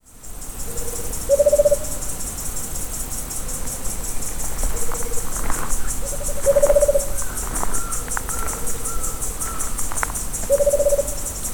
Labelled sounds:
Rufous-capped Motmot (Baryphthengus ruficapillus)
- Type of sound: call, song
- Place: San Ignacio, Argentina
- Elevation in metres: 100
- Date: 2017-03-18 15:30
- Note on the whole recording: Varios individuos, coros desde el estrato medio y bajo en borde de selva